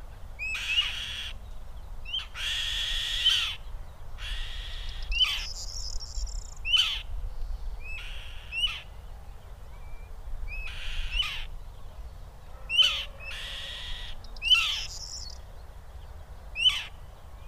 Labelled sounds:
Black-winged Kite (Elanus caeruleus)
- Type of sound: alarm call